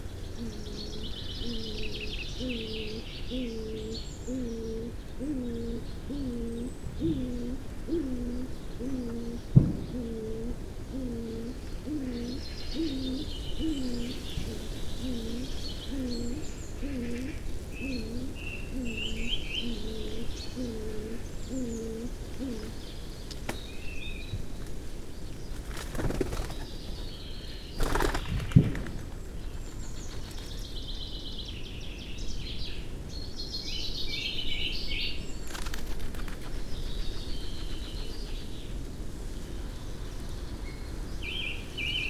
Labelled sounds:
Stock Dove (Columba oenas)
- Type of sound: call
- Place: Ryedale (near West Lutton), North Yorkshire, England, United Kingdom
- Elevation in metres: 100
- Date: 2013-03-17 08:51